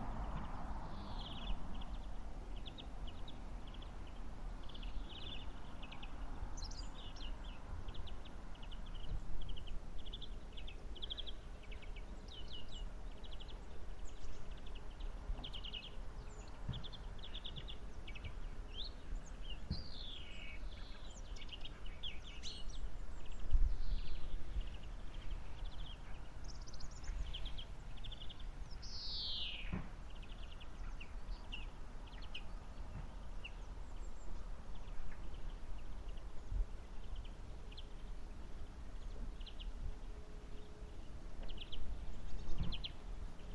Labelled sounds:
European Greenfinch (Chloris chloris)